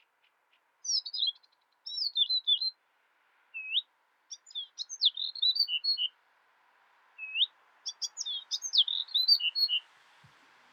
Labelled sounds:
Blyth's Reed Warbler (Acrocephalus dumetorum)
- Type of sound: song